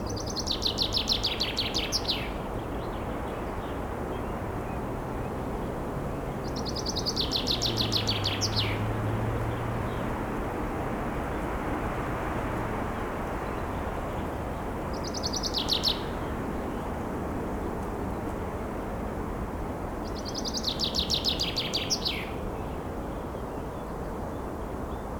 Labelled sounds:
Common Chaffinch (Fringilla coelebs)
- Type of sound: song